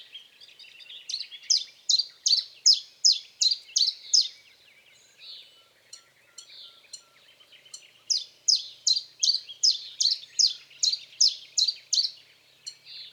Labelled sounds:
Common Chiffchaff (Phylloscopus collybita)
- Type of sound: song